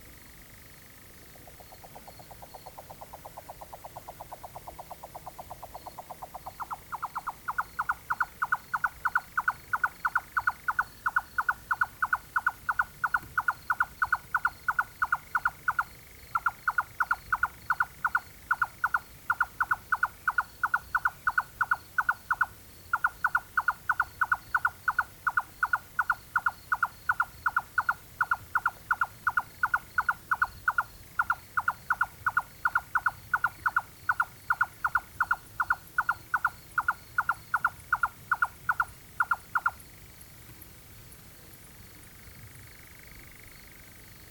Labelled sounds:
Red-necked Nightjar (Caprimulgus ruficollis)
- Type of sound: song
- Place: Garrigues (near Arbeca), Lleida, Catalunya, Spain
- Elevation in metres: 360
- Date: 2020-05-20 2:00